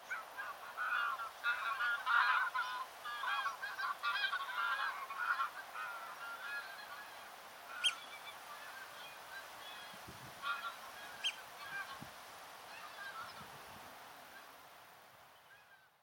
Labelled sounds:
Greylag Goose (Anser anser)
- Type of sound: flight call
- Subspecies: anser
- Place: Amstelveen, Middelpolder, Netherlands
- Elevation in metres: -10
- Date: 2016-07-17 10:00
- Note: Small flock flying over in distance